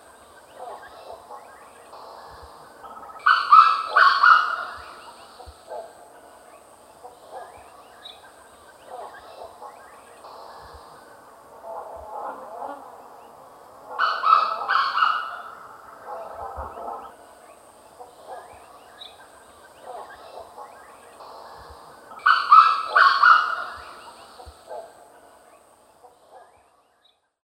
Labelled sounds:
Grey Junglefowl (Gallus sonneratii)
- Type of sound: song